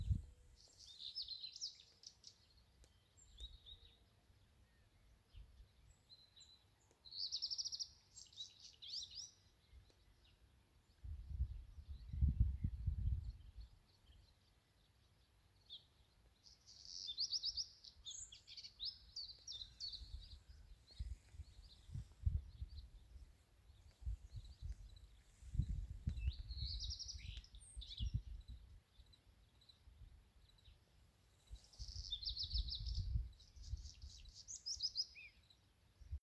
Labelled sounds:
Common Redstart (Phoenicurus phoenicurus)
- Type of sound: aberrant, song
- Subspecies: phoenicurus
- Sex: male
- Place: Seltisberg, Liestal, Basel-Landschaft, Switzerland
- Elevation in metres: 500
- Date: 2020-05-01 10:00
- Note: recorder: Bahar Sezer same bird as XC552256 and XC552257, XC553452, XC553453, XC553454 mixed singer daytime not known